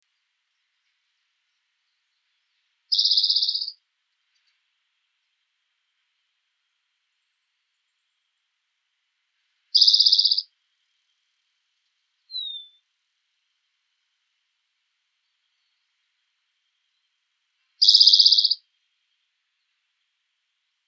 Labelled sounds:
Spotted Towhee (Pipilo maculatus)
- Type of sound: song
- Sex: male
- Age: adult
- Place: Willamette Bluff, North Portland, Multnomah County, Oregon, United States
- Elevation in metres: 50
- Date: 2019-03-13 13:29